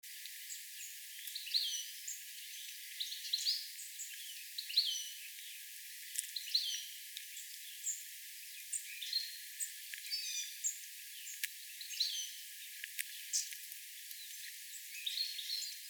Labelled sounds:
European Goldfinch (Carduelis carduelis)
- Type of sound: call, song
- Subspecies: volgensis
- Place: Novocheboksarsk, gorod Novocheboksarsk, Chuvash Republic, Russian Federation
- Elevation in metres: 50
- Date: 2014-03-23 11:30